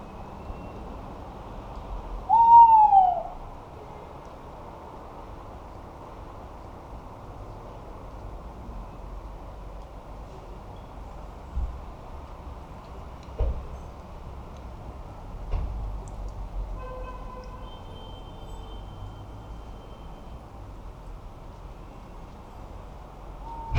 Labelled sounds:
Tawny Owl (Strix aluco)
- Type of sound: song